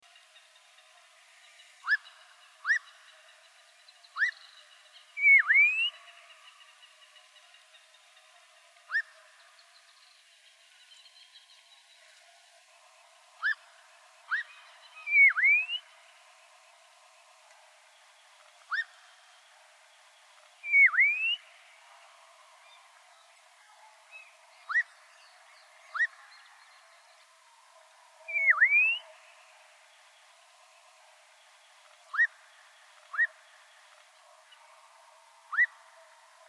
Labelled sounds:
Black-crowned Monjita (Neoxolmis coronatus)
- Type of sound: song
- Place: San Javier, Departamento de Río Negro, Uruguay
- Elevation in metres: 10
- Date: 2018-06-09 09:30